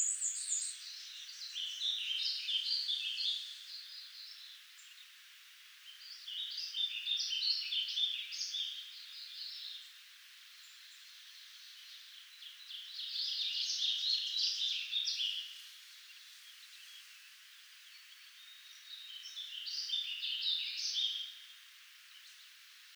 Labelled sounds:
Warbling Vireo (Vireo gilvus)
- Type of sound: song